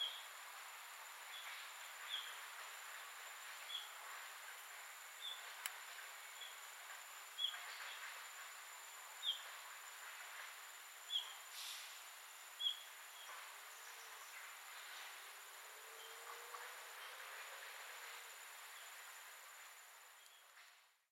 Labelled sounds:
Yellow-rumped Flycatcher (Ficedula zanthopygia)
- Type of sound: call